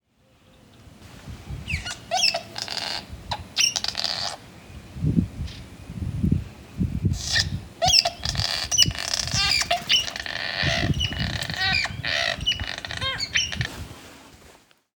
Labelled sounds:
American Cliff Swallow (Petrochelidon pyrrhonota)
- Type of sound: call
- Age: adult
- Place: Anahuac, Chambers County, Texas, United States
- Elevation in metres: 0
- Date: 2023-05-02 15:41
- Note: Calling near a mud nest